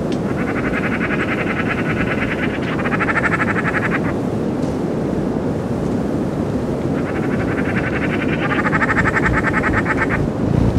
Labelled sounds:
Yellow-billed Cacique (Amblycercus holosericeus)
- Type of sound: call